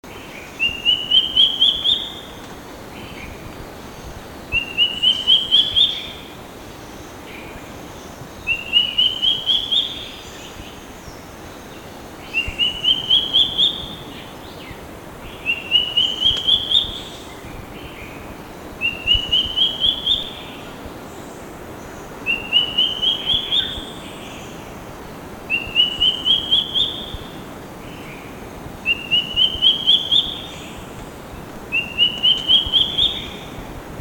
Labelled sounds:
Square-tailed Drongo-Cuckoo (Surniculus lugubris)
- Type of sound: song
- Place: St. Paul's Subterranean national park, Palawan, Philippines
- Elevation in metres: 50
- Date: 1985-04-03 08:00